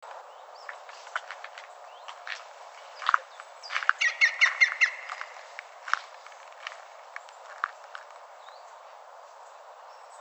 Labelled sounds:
European Green Woodpecker (Picus viridis)
- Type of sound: call
- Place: Augsburg, Haunstetten-Ost, Siebentischwald, Germany
- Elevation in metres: 500
- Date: 2016-09-24 09:30